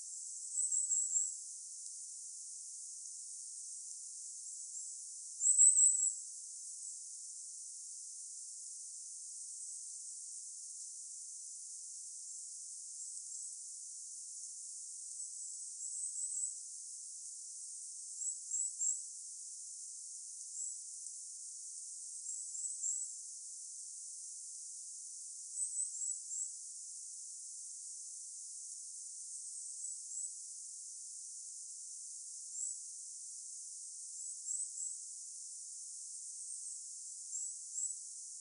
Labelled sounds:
Goldcrest (Regulus regulus)
- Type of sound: call